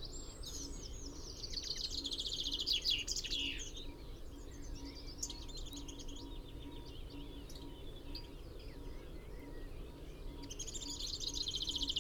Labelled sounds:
European Goldfinch (Carduelis carduelis)